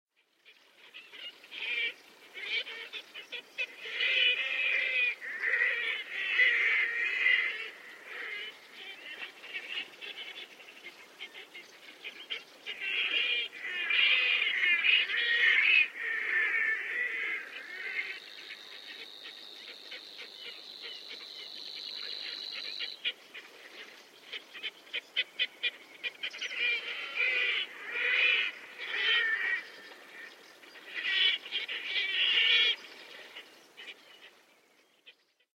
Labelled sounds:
Red-necked Grebe (Podiceps grisegena)
- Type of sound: call, song
- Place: Pehtjärvi, Laitila, Vakka-Suomi, Finland
- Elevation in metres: 30
- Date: 2009-05-12